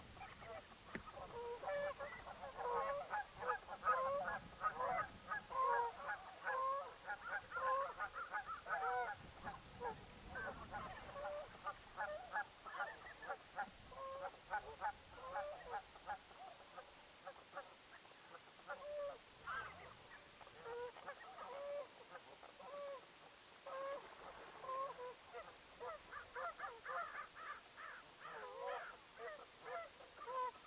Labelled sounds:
Canvasback (Aythya valisineria)
- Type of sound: song